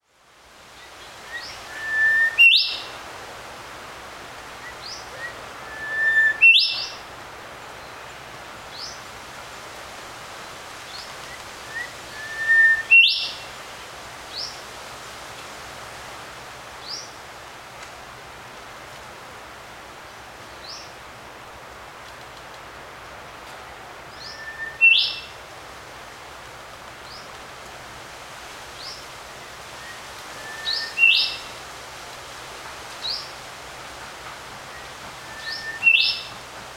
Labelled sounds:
Mangrove Whistler (Pachycephala cinerea)
- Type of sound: song
- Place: Koh Mun Nai, Amphoe Klaeng, Rayong Province, Thailand
- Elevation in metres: 30
- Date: 2015-05-17 12:25